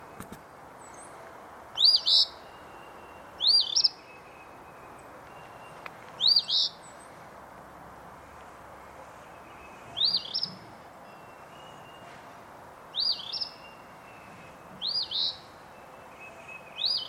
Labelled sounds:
Eastern Phoebe (Sayornis phoebe)
- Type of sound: song
- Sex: male
- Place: Harrison Township (near Harrison), Hamilton County, Ohio, United States
- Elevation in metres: 170
- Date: 2022-03-23 11:58
- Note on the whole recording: Bird singing incessantly near nest site. Bird sang longer than recording but parts cut out due to occasional traffic noise